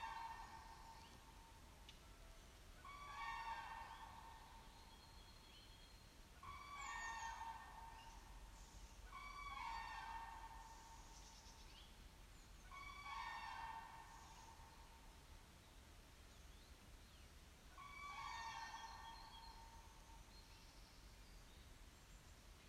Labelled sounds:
Common Crane (Grus grus)
- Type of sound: duet